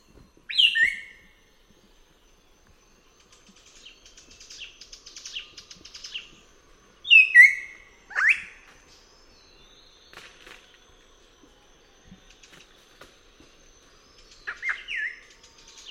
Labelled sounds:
Lesser Vasa Parrot (Coracopsis nigra)
- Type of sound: call
- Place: Mantadia trail, Mantadia NP, Toamasina Prov., Madagascar
- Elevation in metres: 950
- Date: 2017-11-05 09:30